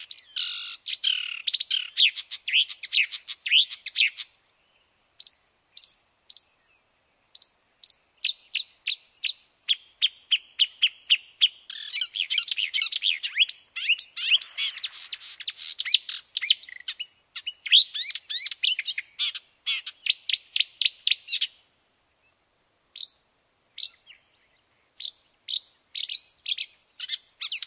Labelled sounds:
Marsh Warbler (Acrocephalus palustris)